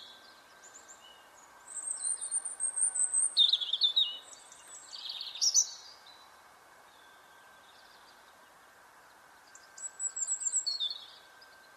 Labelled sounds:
European Robin (Erithacus rubecula)